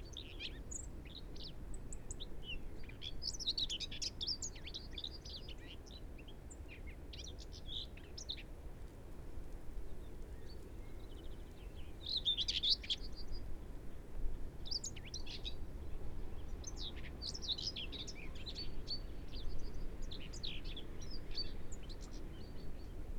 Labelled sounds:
Common Whitethroat (Curruca communis)
- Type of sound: song